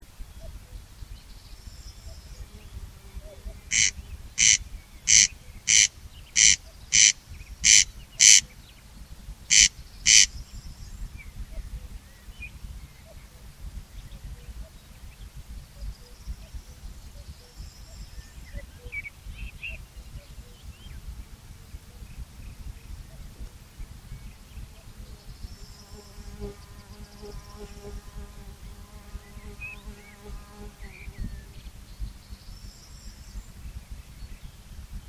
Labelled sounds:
Corn Crake (Crex crex)
- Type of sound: song
- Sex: male
- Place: Sveti Iliya, Strelcha, Pazardzhik Province, Bulgaria
- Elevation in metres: 480
- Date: 2015-05-01 15:31
- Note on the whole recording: Two songs of a male Corn Crake. The interval between songs is not shortened